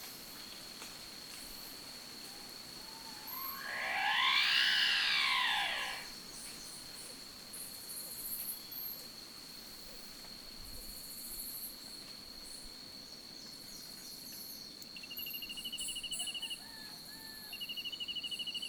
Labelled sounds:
Wattled Guan (Aburria aburri)
- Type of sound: song
- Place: Reserva ProAves Arrierito Antioqueño, Anorí, Antioquia, Colombia
- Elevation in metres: 1700
- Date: 2022-03-30 6:00